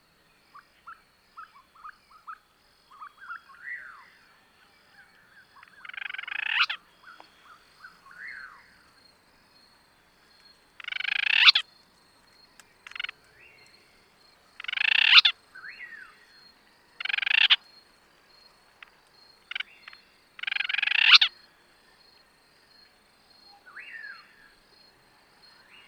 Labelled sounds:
White-throated Flycatcher (Empidonax albigularis)
- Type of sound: song